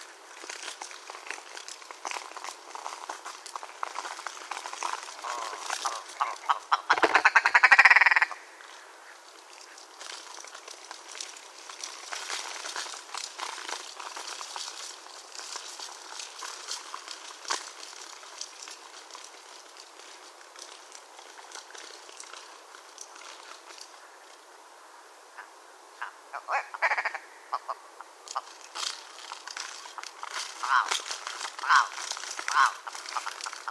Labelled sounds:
Willow Ptarmigan (Lagopus lagopus)